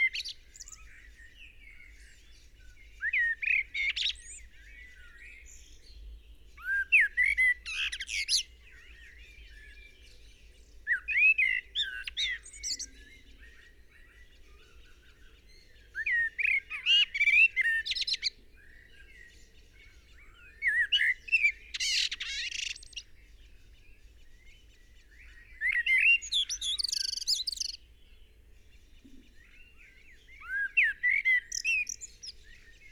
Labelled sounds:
Common Blackbird (Turdus merula)
- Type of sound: song